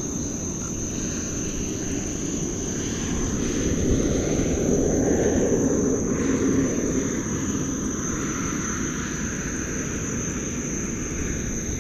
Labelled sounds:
Silver-Bell Cricket (Gryllodinus kerkennensis)
- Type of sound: calling song